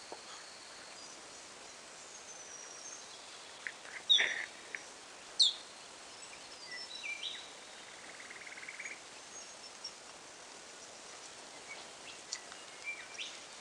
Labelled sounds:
White-throated Treecreeper (Cormobates leucophaea)
- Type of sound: song